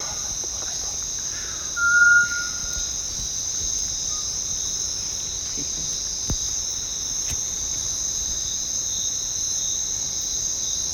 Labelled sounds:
Thicket Tinamou (Crypturellus cinnamomeus)
- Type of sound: song
- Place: Finca La Gracia, Guatemala
- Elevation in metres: 420
- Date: 2019-02-01 17:31
- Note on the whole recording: Two Thicket Tinamou engaged in a slow duet. Birds not seen, one was fairly close, in the thick shrubs under tall trees. The other one (presumably a female) was farther away. No modifications, no shortened intervals